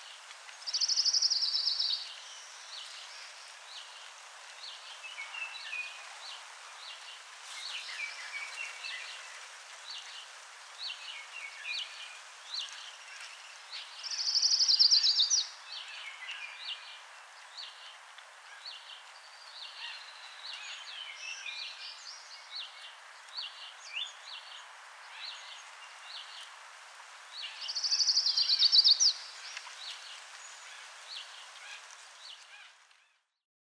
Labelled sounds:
Colima Warbler (Leiothlypis crissalis)
- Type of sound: song